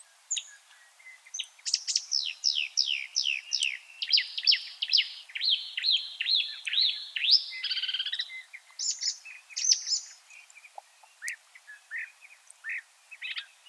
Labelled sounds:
Marsh Warbler (Acrocephalus palustris)
- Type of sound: song